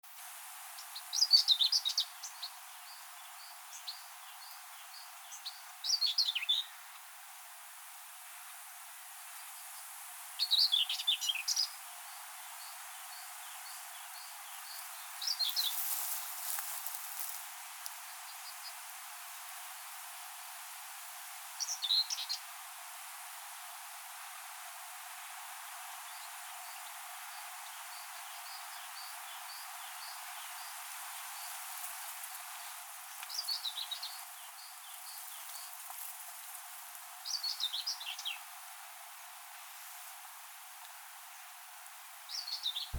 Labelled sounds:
Common Whitethroat (Curruca communis)
- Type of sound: song
- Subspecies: communis
- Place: Staroye Kotyakovo, Batyrevskiy rayon, Chuvashia Republic, Russian Federation
- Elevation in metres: 110
- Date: 2014-06-24 13:00